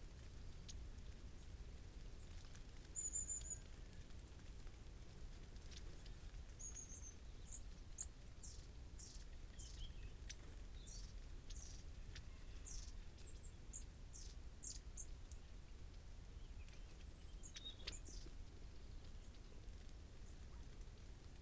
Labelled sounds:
Long-tailed Tit (Aegithalos caudatus)
- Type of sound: call